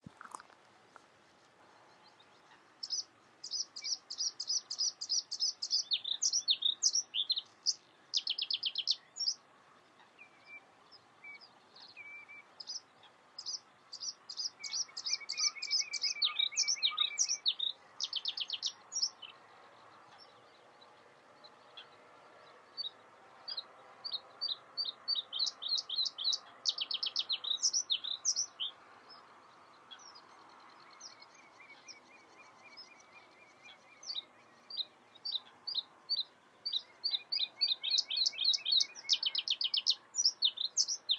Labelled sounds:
Bluethroat (Luscinia svecica)
- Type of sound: song
- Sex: male
- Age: adult
- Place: Nöbbelövs mosse (near Lund), Lund Municipality, Skåne län, Sweden
- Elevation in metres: 20
- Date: 2022-05-08 05:30